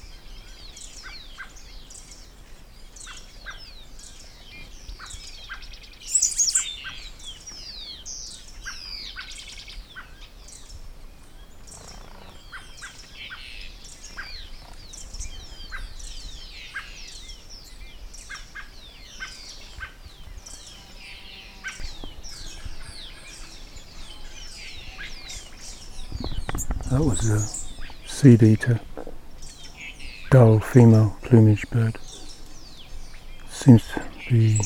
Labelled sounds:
Sooty Grassquit (Asemospiza fuliginosa)
- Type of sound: song